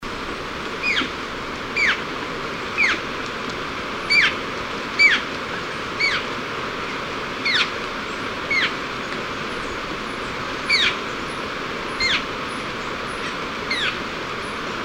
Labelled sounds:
Northern Mountain Cacique (Cacicus leucoramphus)
- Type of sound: call
- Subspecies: leucoramphus
- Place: Napo: pass of Cord. de los Guacamayos, Ecuador
- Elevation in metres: 2300
- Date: 1991-09-27 15:30